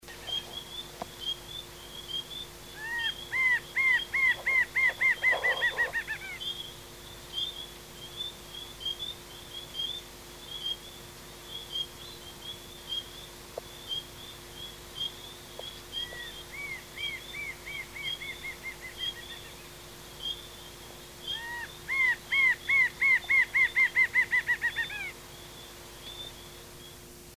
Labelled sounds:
Rufous-capped Antshrike (Thamnophilus ruficapillus)
- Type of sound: duet, song
- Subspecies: jaczewskii
- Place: San Martin: Abra Patricia, Peru
- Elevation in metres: 2200
- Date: 1983-09-07